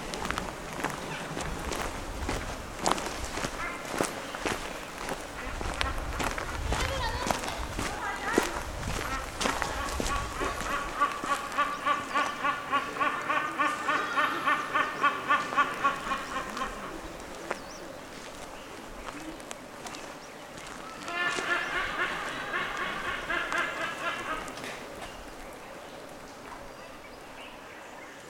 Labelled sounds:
Silvery-cheeked Hornbill (Bycanistes brevis)
- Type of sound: call